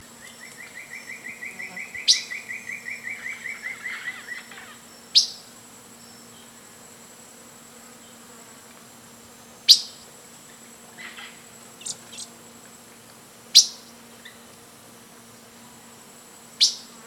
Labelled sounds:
Amazonian Grosbeak (Cyanoloxia rothschildii)
- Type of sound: call
- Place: La Sirena, El Palmar, Bolivar, Venezuela
- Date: 2003-08-05 18:00